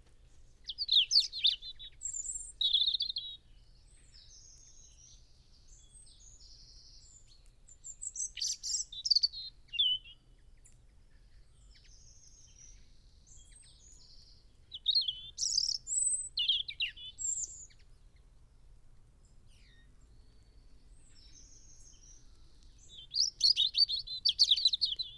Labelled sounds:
European Robin (Erithacus rubecula)
- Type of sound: song